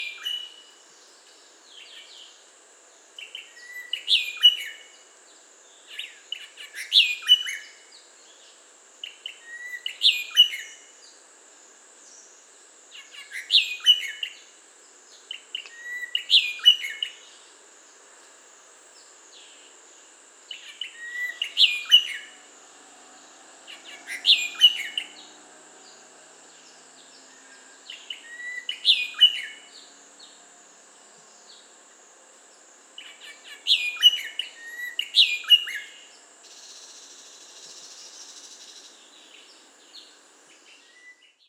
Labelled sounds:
Lesser Racket-tailed Drongo (Dicrurus remifer)
- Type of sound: song
- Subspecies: peracensis
- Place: Ta Nung Valley, Da Lat, Vietnam
- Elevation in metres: 1200
- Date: 2024-01-04 11:30